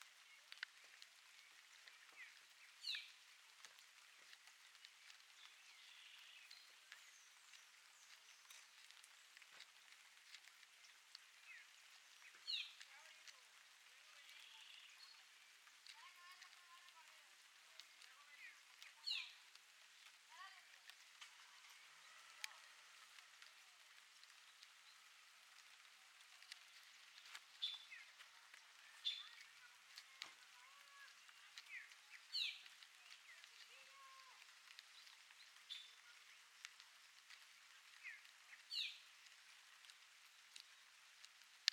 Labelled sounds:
Olivaceous Saltator (Saltator olivascens)
- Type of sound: call
- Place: Cereté, Córdoba, Colombia
- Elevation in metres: 10
- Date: 2016-05-08 12:30
- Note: Low-density residential area with managed landscape adjacent to cattle pasture with scattered trees and hedges. Recording edited for clarity